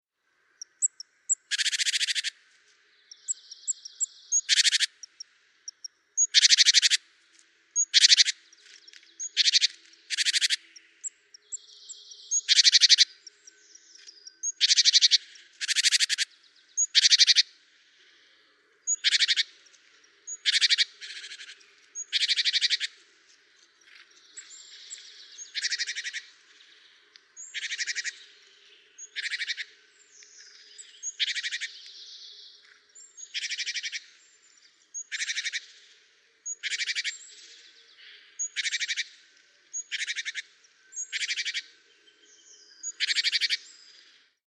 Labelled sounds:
Great Tit (Parus major)
- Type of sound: alarm call
- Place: Waharday, Luxembourg, Belgium
- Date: 2007-03-17 14:50